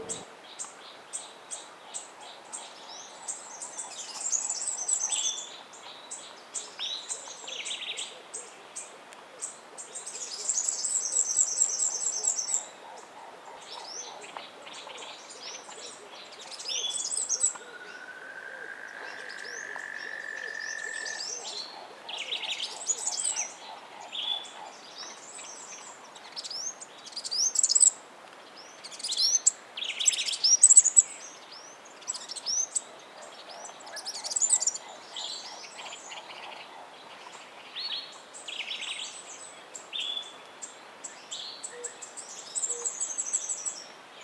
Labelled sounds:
Southern Double-collared Sunbird (Cinnyris chalybeus)
- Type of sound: song
- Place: Port Alfred, Western District, Eastern Cape, South Africa
- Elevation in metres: 140
- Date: 2019-08-10 10:30
- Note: Bird heard singing in a forest overlooking a small stream on a calm morning in late winter